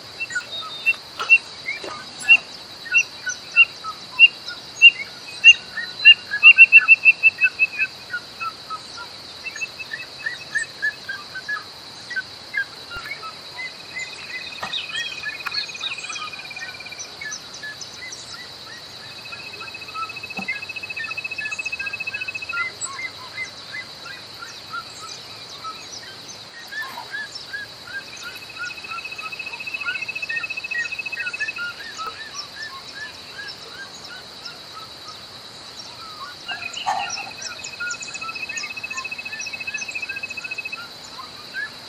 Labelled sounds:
Spotted Nothura (Nothura maculosa)
- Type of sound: song
- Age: adult
- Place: Reserva do Setor Sítio de Recreio Caraíbas-Goiânia, Goiás, Brazil
- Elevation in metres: 750
- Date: 2020-04-02 6:22